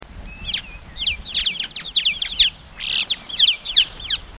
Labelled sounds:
Alpine Chough (Pyrrhocorax graculus)
- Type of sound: call
- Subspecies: graculus
- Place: Oukaimeden, High Atlas, Morocco
- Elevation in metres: 2700
- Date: 2009-02-22 08:00